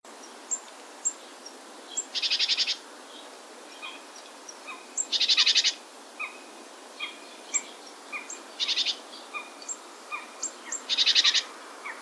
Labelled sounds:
Great Tit (Parus major)
- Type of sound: call
- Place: Geel, Antwerpen, Vlaanderen, Belgium
- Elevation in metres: 20
- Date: 2018-01-14 14:00